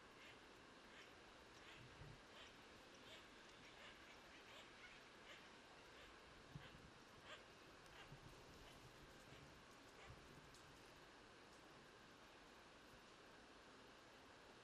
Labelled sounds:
Acorn Woodpecker (Melanerpes formicivorus)